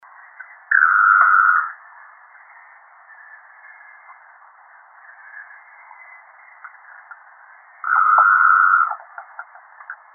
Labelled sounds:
Southern Bentbill (Oncostoma olivaceum)
- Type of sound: song
- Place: Reserva Río Claro, Colombia
- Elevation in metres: 320
- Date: 2013-03-28